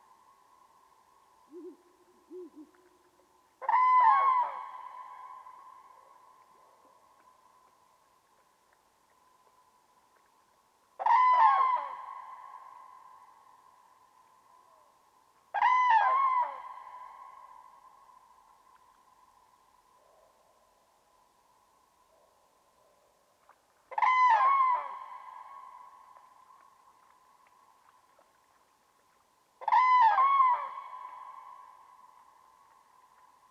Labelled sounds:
Common Crane (Grus grus)
- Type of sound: call